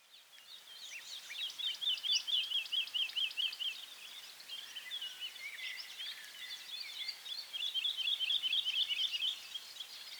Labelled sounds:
Woodlark (Lullula arborea)
- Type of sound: song
- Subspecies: arborea
- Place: Montagnieu, Ain, France
- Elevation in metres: 380
- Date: 2014-05-25 07:00